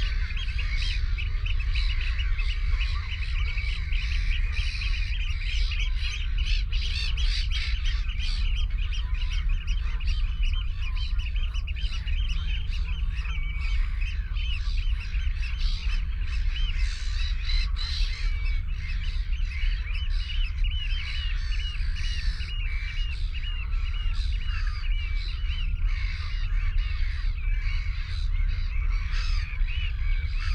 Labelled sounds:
Black-headed Gull (Chroicocephalus ridibundus)
- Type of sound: call